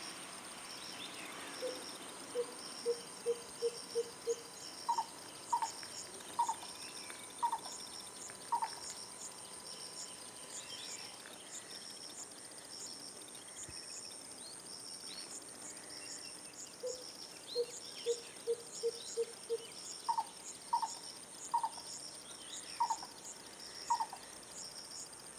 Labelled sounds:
Lesser Coucal (Centropus bengalensis)
- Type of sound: call